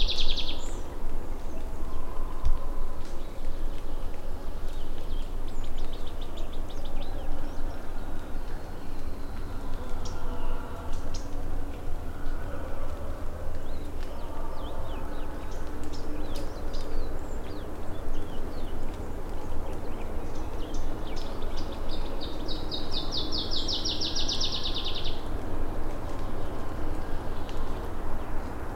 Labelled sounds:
Black-crested Warbler (Myiothlypis nigrocristata)
- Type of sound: song